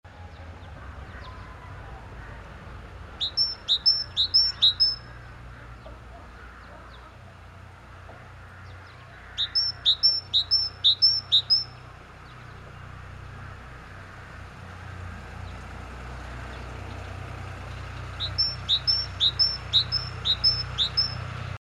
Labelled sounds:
Great Tit (Parus major)
- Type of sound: song
- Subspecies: major
- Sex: male
- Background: Rook (Corvus frugilegus)
- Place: Toky, Pidvolochys'kyi district, Ternopil's'ka oblast, Ukraine
- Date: 2016-03-04